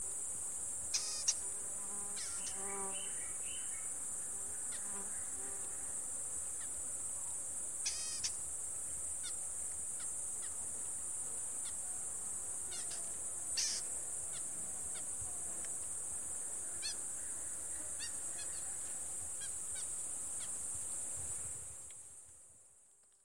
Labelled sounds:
Rock-loving Cisticola (Cisticola emini)
- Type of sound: call
- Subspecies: admiralis
- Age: adult
- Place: Forêt classée du Mont Tonkoui, Man, Montagnes District, Ivory Coast
- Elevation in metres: 1100
- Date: 2020-01-12 11:00
- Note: On top of the Tonkoui mount (herbaceous zone bordering the forest)